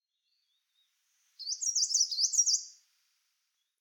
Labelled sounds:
Davison's Leaf Warbler (Phylloscopus intensior)
- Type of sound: song
- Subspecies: intensior
- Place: Phou Sam Soum, Xiangkhouang, Laos
- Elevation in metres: 2400
- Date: 2023-02-14 11:00